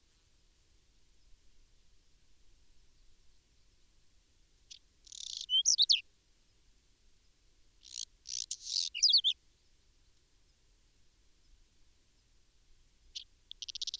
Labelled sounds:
Whinchat (Saxicola rubetra)
- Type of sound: song